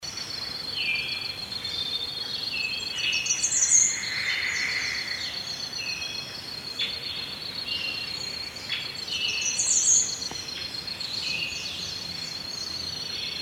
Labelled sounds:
White-lored Warbler (Myiothlypis conspicillata)
- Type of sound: song
- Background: Turdus flavipes (song and call)
- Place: Magdalena: San Lorenzo ridge, Sierra Nevada de Santa Marta, Colombia
- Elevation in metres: 1780
- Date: 2007-02-05 06:22
- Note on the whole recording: Humid forest. Krabbe (2008) cut 2. Tape reference: A 639-657, -667